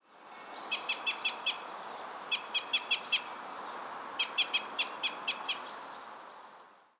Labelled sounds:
Red Crossbill (Loxia curvirostra)
- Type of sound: call
- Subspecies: balearica
- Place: Puerto de Navacerrada, Cercedilla, Comunidad de Madrid, Spain
- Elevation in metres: 1700
- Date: 2016-08-19 10:55